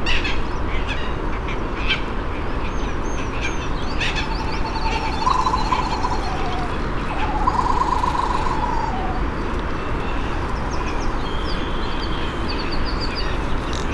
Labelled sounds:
Great Frigatebird (Fregata minor)